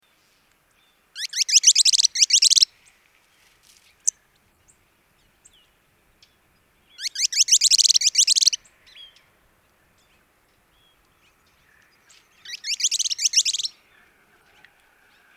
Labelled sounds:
Sharp-billed Canastero (Asthenes pyrrholeuca)
- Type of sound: call, song
- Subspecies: sordida
- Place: Embalse El Yeso, Chile
- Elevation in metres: 2700
- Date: 2012-11-06 07:45
- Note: song and one call from one of a pair in a small bush along a steep rocky slope above treeline